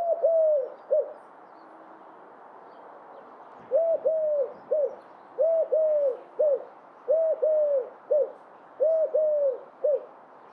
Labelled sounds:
Eurasian Collared Dove (Streptopelia decaocto)